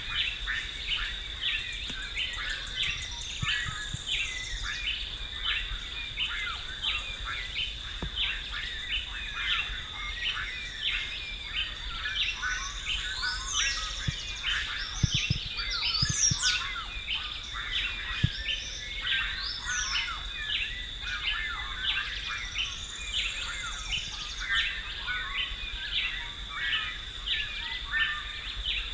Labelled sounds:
Ruby-crowned Tanager (Tachyphonus coronatus)
- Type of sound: song